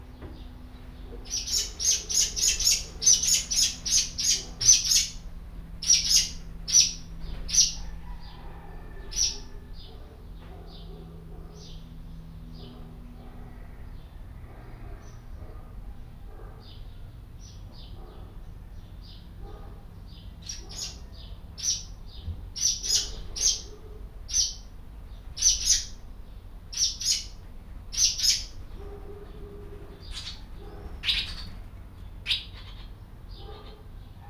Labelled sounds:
Barn Swallow (Hirundo rustica)
- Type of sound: alarm call
- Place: Comarca Metropolitana de Sevilla (near Coria del Río), Sevilla, Andalucía, Spain
- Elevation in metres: 30
- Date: 2021-04-23 10:00